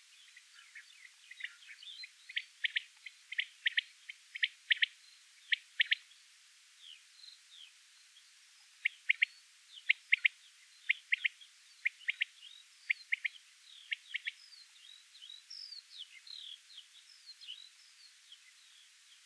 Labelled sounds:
Common Quail (Coturnix coturnix)